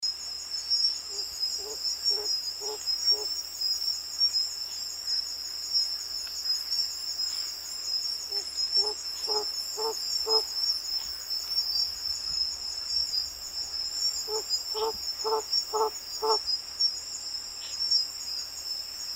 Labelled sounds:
Torotoroka Scops Owl (Otus madagascariensis)
- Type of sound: song
- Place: Ankarafantsika National Park, Mahajanga Province, Madagascar
- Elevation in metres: 110
- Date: 2013-12-03 20:30